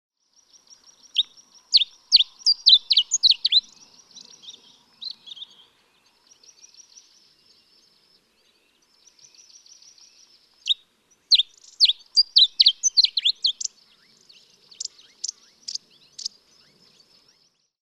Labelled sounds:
Cape Bunting (Emberiza capensis)
- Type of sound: song
- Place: Karoopoort, R355, Western Cape, South Africa
- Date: 2017-09-18 08:00